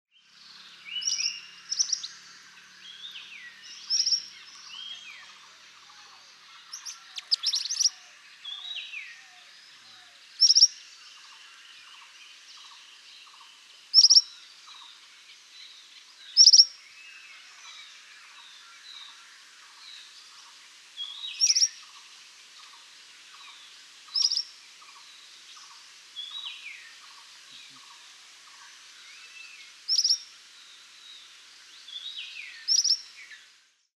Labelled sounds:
Bar-winged Flycatcher-shrike (Hemipus picatus)
- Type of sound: song
- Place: Mohan area, Corbett NP buffer zone, Uttarakhand, India
- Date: 2019-04-09 06:45
- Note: Call and song